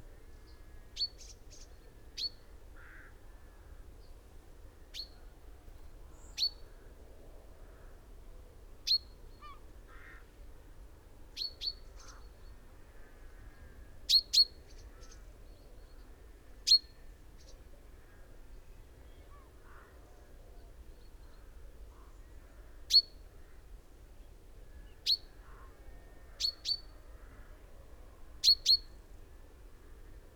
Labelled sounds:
Common Chaffinch (Fringilla coelebs)